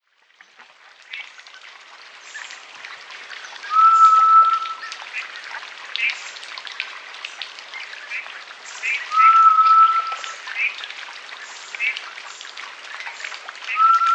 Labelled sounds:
Rufous-throated Partridge (Arborophila rufogularis)
- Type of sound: subsong
- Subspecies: intermedia
- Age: adult
- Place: Gaoligongshan National Nature Reserve, China
- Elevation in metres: 1800
- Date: 2019-12-31 09:30